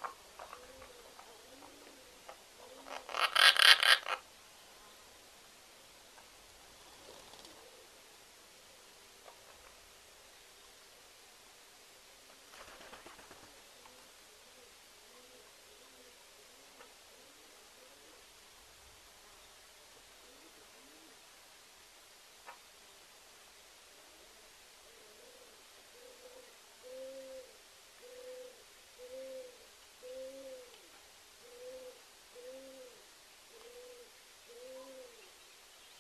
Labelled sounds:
European Roller (Coracias garrulus)